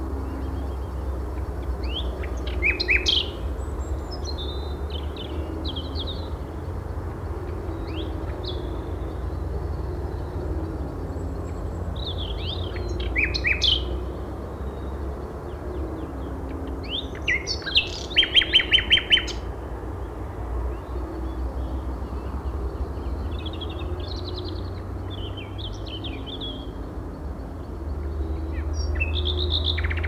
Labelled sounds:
Common Nightingale (Luscinia megarhynchos)
- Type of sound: song